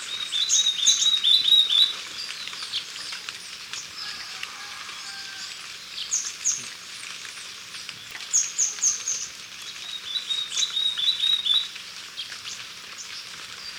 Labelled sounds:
Olivaceous Greenlet (Hylophilus olivaceus)
- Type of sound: song